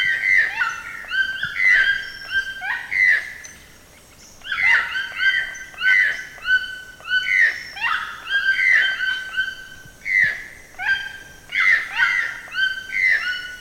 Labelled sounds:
White-throated Toucan (Ramphastos tucanus)
- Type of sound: song